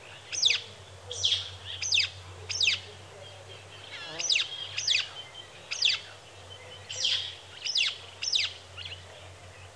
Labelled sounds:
Rufous-tailed Weaver (Histurgops ruficauda)
- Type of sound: call
- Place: Ndutu, Tanzania
- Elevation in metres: 1600
- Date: 2011-11-23 06:00
- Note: Zoom H4n Røde VideoMic, Ndutu Safari Lodge